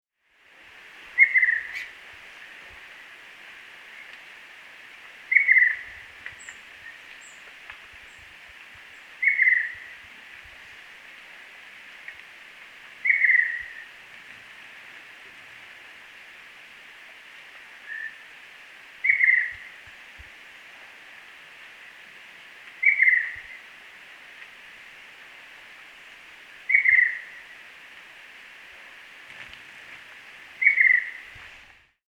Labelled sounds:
Chami Antpitta (Grallaria alvarezi)
- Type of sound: song
- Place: RNA El Colibrí del Sol, Páramo de Frontino, Antioquia, Colombia
- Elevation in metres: 3150
- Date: 2011-02-07 10:00